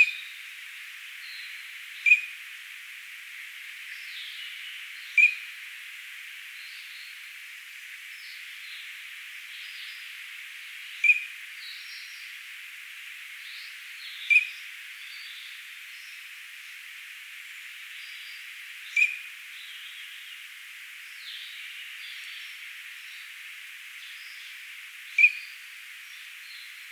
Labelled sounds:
Eurasian Teal (Anas crecca)
- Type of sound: call